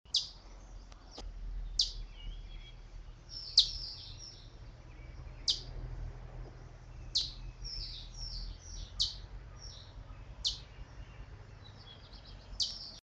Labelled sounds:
Sikkim Treecreeper (Certhia discolor)
- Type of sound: call
- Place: Tikjuk, West Sikkim, Sikkim, India
- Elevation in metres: 2000
- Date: 2015-05-05 08:00